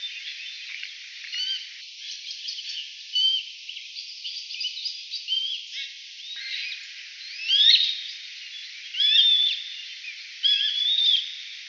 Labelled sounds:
Eurasian Coot (Fulica atra)
- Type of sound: call
- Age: juvenile
- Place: Navailles-Angos, Pyrénées-Atlantiques, Aquitaine, France
- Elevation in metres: 220
- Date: 2012-07-25 21:00
- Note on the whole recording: Recording realized in border of a pond, in the twilight. Bird of prey? Limicole? In fact, young of Fuliga atra. Thanks to Herman van der Meer for the determination